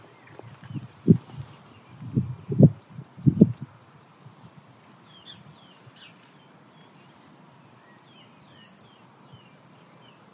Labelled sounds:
Eurasian Blue Tit (Cyanistes caeruleus)
- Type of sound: call
- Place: Home, Highland Council, Scotland, United Kingdom
- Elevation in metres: 70
- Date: 2020-04-28 18:00